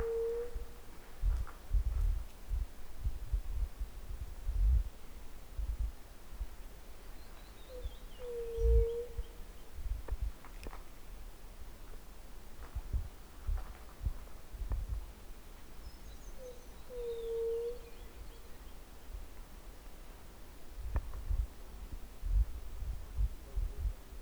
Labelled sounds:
White-tipped Dove (Leptotila verreauxi)
- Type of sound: song